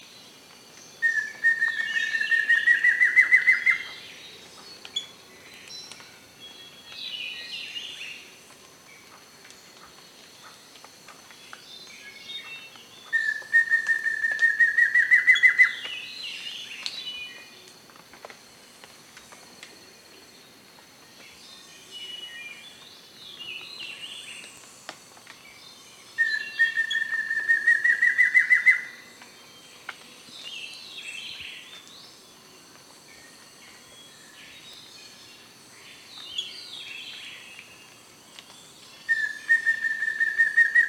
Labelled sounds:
Mayan Antthrush (Formicarius moniliger)
- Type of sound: song
- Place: Valle Nacional road, Oaxaca, Mexico
- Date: 2003-04-16 08:15
- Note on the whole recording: ID certainty 100%. (Archiv. tape 168 side A track 15 seq. A)